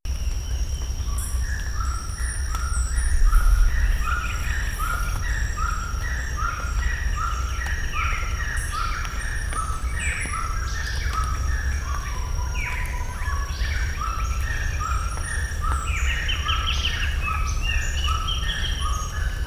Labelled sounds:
Grey-cowled Wood Rail (Aramides cajaneus)
- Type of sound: song
- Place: Old Gamboa Road, Panama Province, Panama
- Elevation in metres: 90
- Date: 2017-11-08 06:12